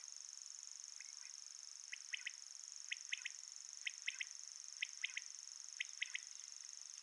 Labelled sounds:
Common Quail (Coturnix coturnix)
- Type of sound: song
- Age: adult
- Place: Lawki Swamp, Biebrza NP, Gm. Trzcianne, moniecki, podlaskie, Poland
- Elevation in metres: 100
- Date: 2020-06-21 00:30